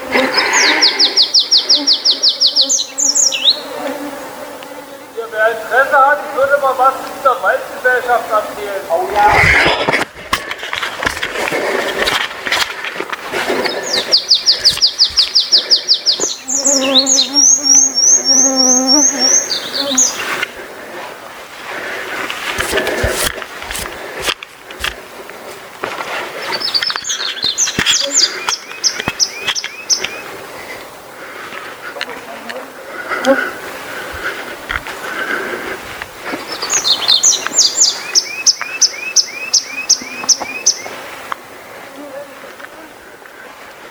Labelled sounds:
Olive-backed Pipit (Anthus hodgsoni)
- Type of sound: song